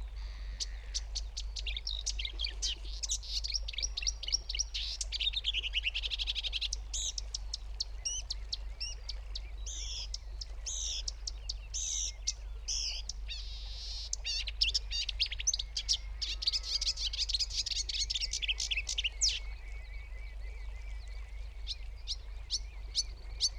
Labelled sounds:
Marsh Warbler (Acrocephalus palustris)
- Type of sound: song